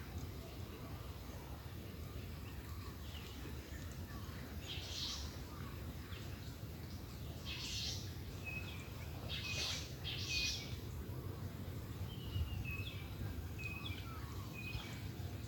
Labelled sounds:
Broad-billed Flycatcher (Myiagra ruficollis)